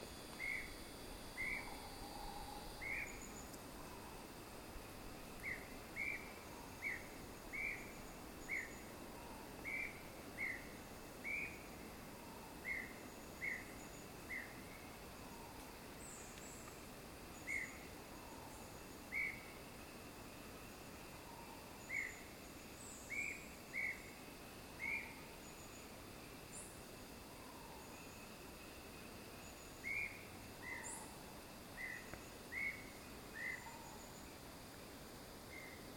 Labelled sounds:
White-fronted Manakin (Lepidothrix serena)
- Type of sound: song
- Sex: male
- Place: Brownsberg Natuurpark, Brokopondo, Suriname
- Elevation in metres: 480
- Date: 2012-11-29 09:13
- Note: Distance to mic. 7m. Two or more other males present nearby